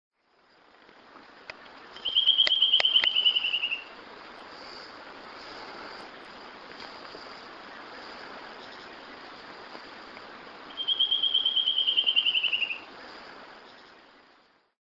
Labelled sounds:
Rufous-backed Antvireo (Dysithamnus xanthopterus)
- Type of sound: song
- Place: APA Capivari Monos, São Paulo, SP, Brazil
- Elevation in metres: 760
- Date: 2009-08-01 07:00